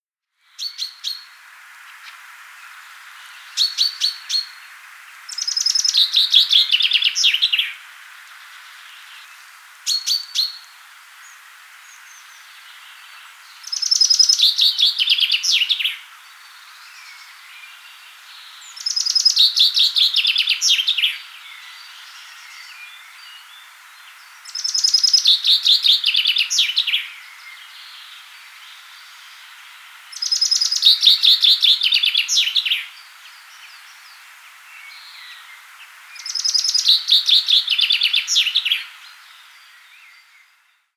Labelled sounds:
Common Chaffinch (Fringilla coelebs)
- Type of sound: song
- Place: Staupshaugen, Levanger, Nord-Trøndelag, Norway
- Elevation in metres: 20
- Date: 2014-04-14 08:00